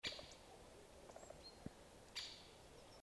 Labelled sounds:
Great Spotted Woodpecker (Dendrocopos major)
- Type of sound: call
- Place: Gornji Hrašćan, Općina Nedelišće, Međimurska županija, Croatia
- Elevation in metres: 140
- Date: 2017-02-26 10:00